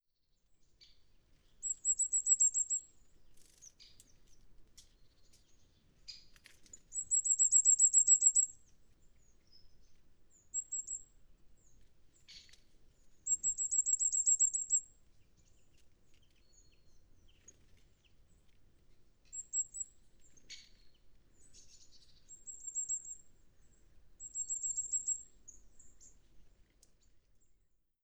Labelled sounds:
Common Firecrest (Regulus ignicapilla)
- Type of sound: call
- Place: Gengenbach, Ortenaukreis, Baden-Württemberg, Germany
- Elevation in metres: 180
- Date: 2021-11-21 09:04
- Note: probably male